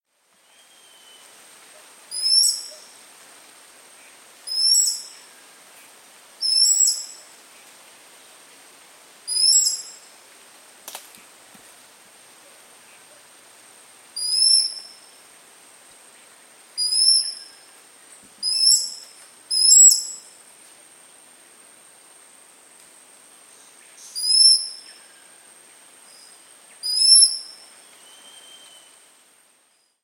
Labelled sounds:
Black-faced Hawk (Leucopternis melanops)
- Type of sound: call
- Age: juvenile
- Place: Roura, Beauséjour, French Guiana
- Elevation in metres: 110
- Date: 2019-09-22 16:30